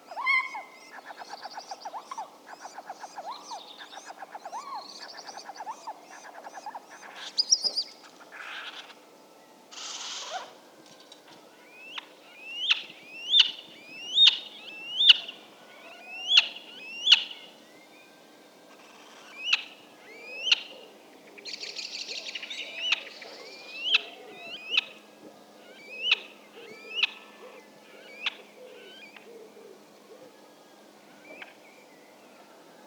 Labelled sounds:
Little Owl (Athene noctua)